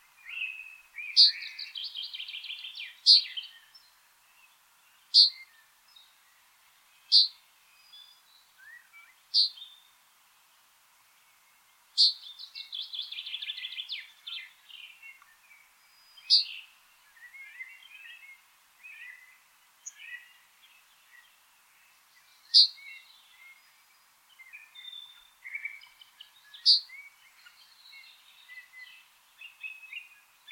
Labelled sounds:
Yellowhammer (Emberiza citrinella)
- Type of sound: call
- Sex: male
- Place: Gmina Trzcianne (near Gugny), moniecki, podlaskie, Poland
- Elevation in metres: 110
- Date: 2019-03-30 07:30